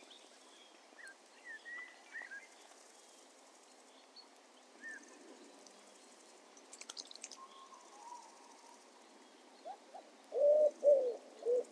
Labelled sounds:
Common Wood Pigeon (Columba palumbus)
- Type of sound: song